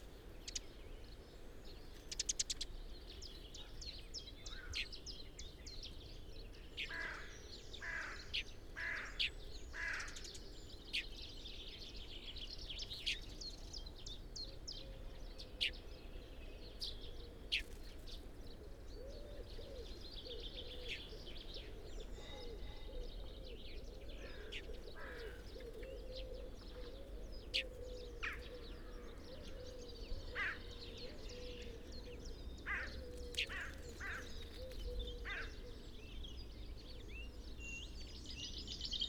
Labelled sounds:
Eurasian Tree Sparrow (Passer montanus)
- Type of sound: call